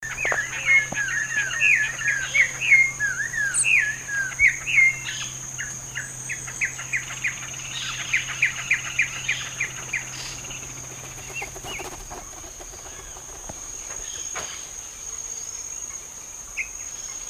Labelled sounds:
Spot-breasted Oriole (Icterus pectoralis)
- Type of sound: call, song
- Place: Manzanillo, Provincia de Puntarenas, Costa Rica
- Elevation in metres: 20
- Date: 2017-11-10 05:30